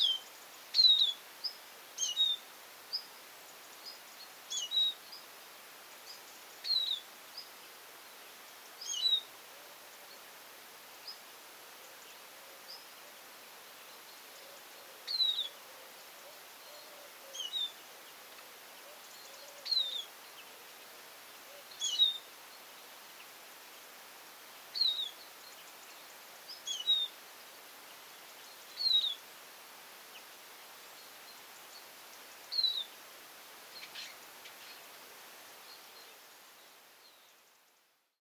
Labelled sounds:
Eurasian Siskin (Spinus spinus)